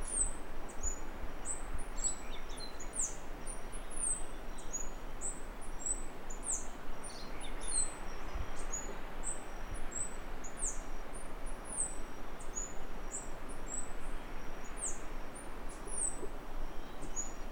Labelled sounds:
Sierra Nevada Brushfinch (Arremon basilicus)